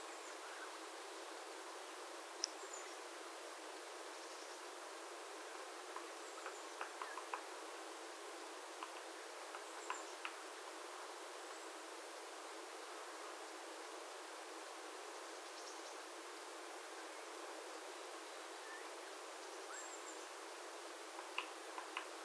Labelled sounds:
Eurasian Jay (Garrulus glandarius)